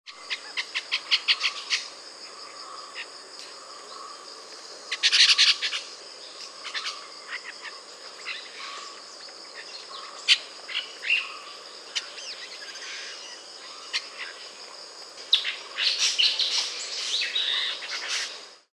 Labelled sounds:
Malabar Starling (Sturnia blythii)
- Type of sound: call
- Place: Thekkady--Bamboo Grooves, Kumily Thekkady Road, Idukki County, Kerala, India
- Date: 2017-04-12 16:00